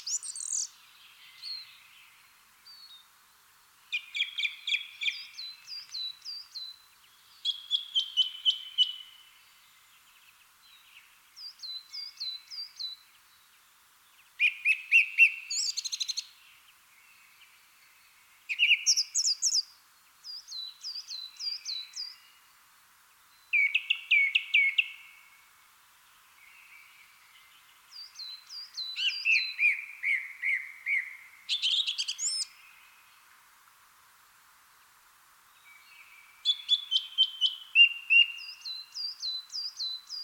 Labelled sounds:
Song Thrush (Turdus philomelos)
- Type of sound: song